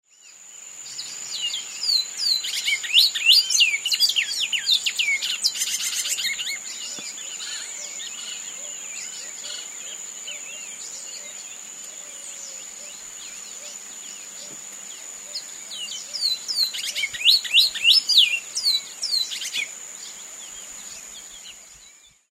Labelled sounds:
Large-billed Seed Finch (Sporophila crassirostris)
- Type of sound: song
- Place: Reserva Natural Cauquitá, Colombia
- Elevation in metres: 1100
- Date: 2019-05-04 15:30